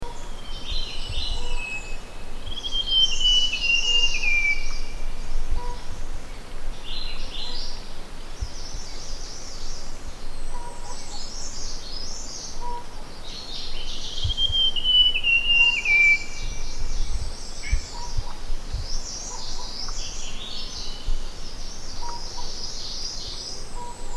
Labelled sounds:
Black-headed Sibia (Heterophasia desgodinsi)
- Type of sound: song
- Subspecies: desgodinsi
- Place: nr Wanmu Dujuanyan, east of Lijiang, Yunnan, China
- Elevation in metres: 2700
- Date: 2012-06-10 10:00